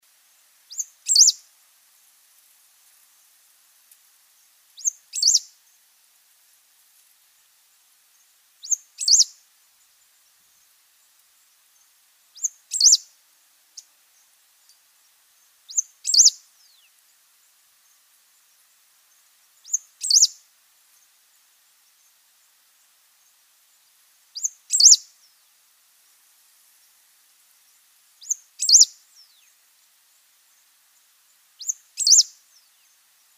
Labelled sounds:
Serra Finch (Embernagra longicauda)
- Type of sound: song
- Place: Morro do Pai Inácio, Chapada Diamantina, Bahia, Brazil
- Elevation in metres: 1100
- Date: 2011-08-12